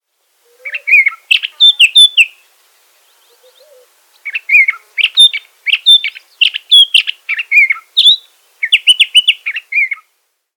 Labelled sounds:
White-throated Robin-Chat (Cossypha humeralis)
- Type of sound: song
- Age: adult
- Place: Maquassi Hills Local Municipality (near Wolmaransstad), Southern DC, North West, South Africa
- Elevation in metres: 1500
- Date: 2021-02-20 08:30
- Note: Calling from thorn trees. Unexpected bird for the area